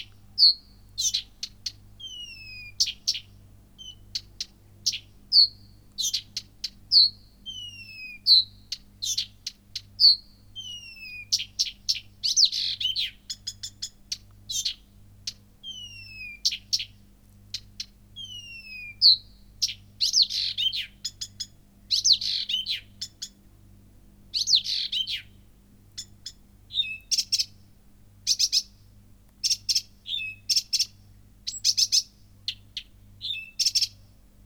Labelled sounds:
Blyth's Reed Warbler (Acrocephalus dumetorum)